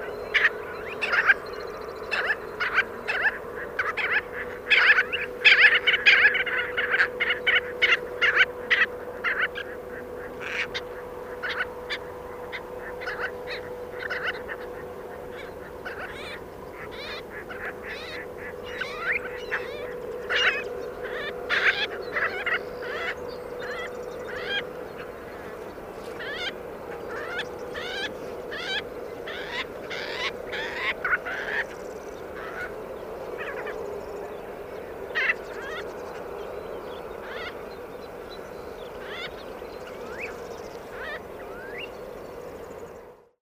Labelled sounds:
Gull-billed Tern (Gelochelidon nilotica)